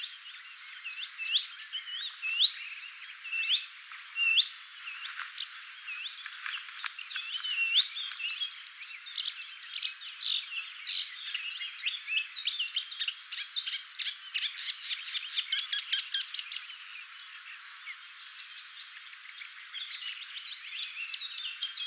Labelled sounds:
Marsh Warbler (Acrocephalus palustris)
- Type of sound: song
- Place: Gmina Mikołajki (near Mikołajki), mrągowski, warmińsko-mazurskie, Poland
- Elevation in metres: 110
- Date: 2019-06-06 10:30
- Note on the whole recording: Invisible bird singing in a circle of trees and bushes, in prairie area, at a distance of about 100 m from the lake. Perhaps Acrocephalus palustris ? Thank you for your opinions. Bernard Confirmation by Gérard Olivier and Ulf Elman